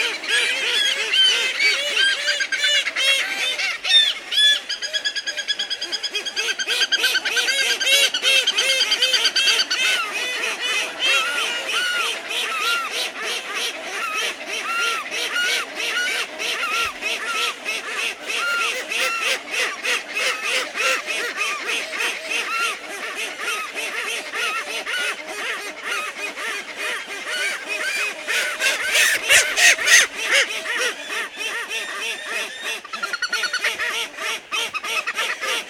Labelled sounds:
Westland Petrel (Procellaria westlandica)